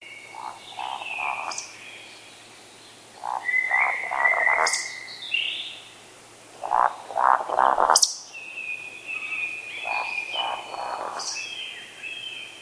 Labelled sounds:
Eurasian Woodcock (Scolopax rusticola)
- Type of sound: song
- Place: Appuljärvi, Vehmaa, Vakka-Suomi, Finland
- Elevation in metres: 30
- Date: 2008-07-01 07:00